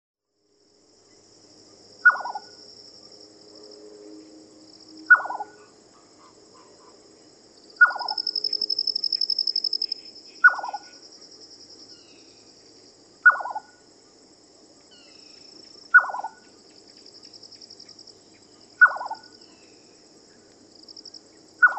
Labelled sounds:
Jerdon's Nightjar (Caprimulgus atripennis)
- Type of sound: song
- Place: Bundala Ramsar Wetland, Sri Lanka
- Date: 2016-03-27 5:00